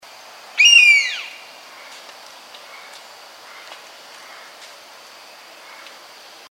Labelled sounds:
Grey-lined Hawk (Buteo nitidus)
- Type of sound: call
- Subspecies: nitidus
- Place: Serra dos Carajás, PA, Brazil
- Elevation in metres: 670
- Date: 2006-01-19 06:40
- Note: Call from a perched bird